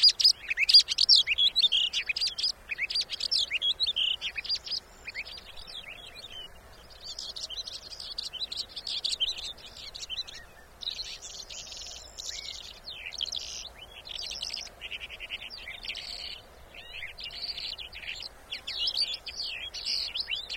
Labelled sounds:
Calandra Lark (Melanocorypha calandra)
- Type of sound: song